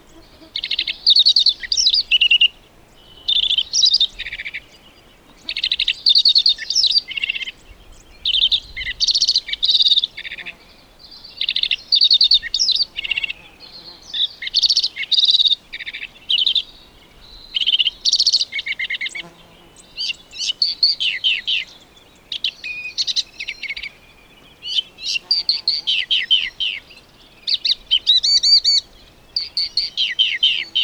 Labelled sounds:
Melodious Lark (Mirafra cheniana)